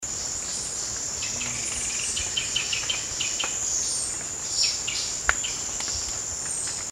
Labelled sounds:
Bay Wren (Cantorchilus nigricapillus)
- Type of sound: call
- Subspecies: nigricapillus
- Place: Esmeraldas: Canandé, Ecuador
- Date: 2007-03-24 10:35
- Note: Not seen vocalise, but species came in after playback. Clearing in humid forest